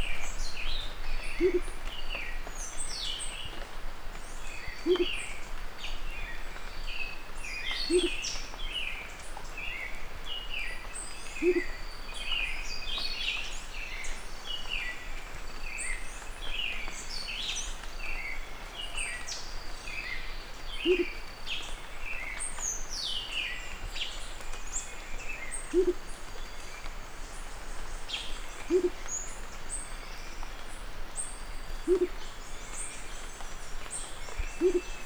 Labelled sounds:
Rufous Motmot (Baryphthengus martii)
- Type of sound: song
- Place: Vía a las Cascadas, Mindo, Pichincha, Ecuador
- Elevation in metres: 1300
- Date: 2023-11-18 06:19